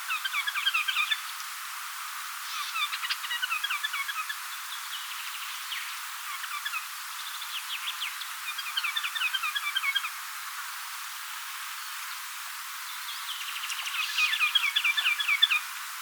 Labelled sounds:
Krüper's Nuthatch (Sitta krueperi)